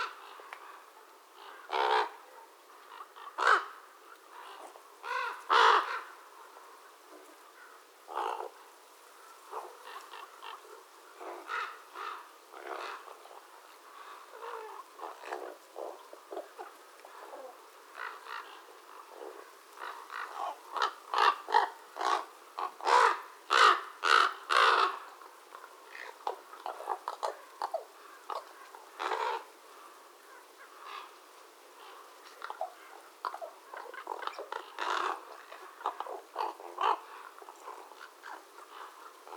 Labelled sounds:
Northern Raven (Corvus corax)